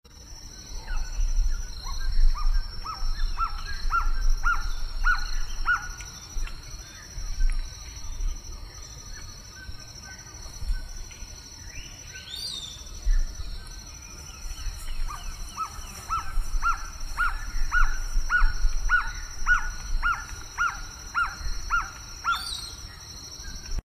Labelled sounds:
Amazonian Trogon (Trogon ramonianus)
- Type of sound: song
- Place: Mata Sapucaia, Wanderlândia, Tocantins, Brazil
- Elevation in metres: 260
- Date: 2012-11-11 08:30